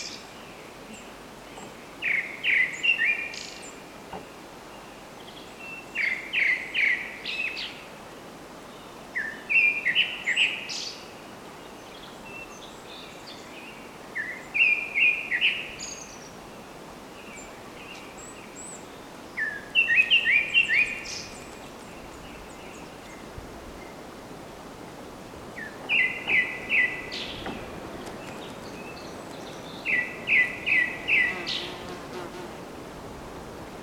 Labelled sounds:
Grey-backed Thrush (Turdus hortulorum)
- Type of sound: song